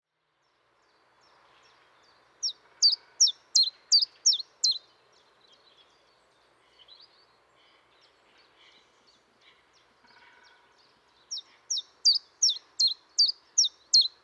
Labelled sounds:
Common Chiffchaff (Phylloscopus collybita)
- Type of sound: song
- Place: Arrondissement Turnhout (near Geel), Antwerpen, Vlaams Gewest, Belgium
- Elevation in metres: 20
- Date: 2022-03-21 12:10